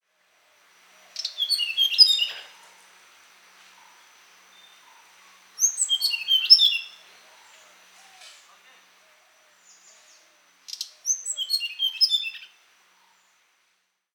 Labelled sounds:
Tickell's Blue Flycatcher (Cyornis tickelliae)
- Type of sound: song
- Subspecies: jerdoni
- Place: Sigiriya hotel, Sri Lanka
- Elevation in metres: 200
- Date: 2012-01-04 07:16